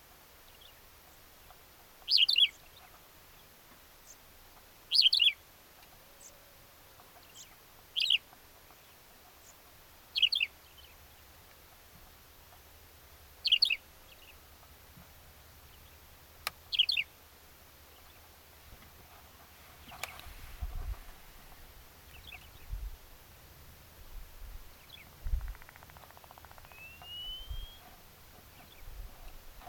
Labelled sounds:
Eastern Clapper Lark (Mirafra fasciolata)
- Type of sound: call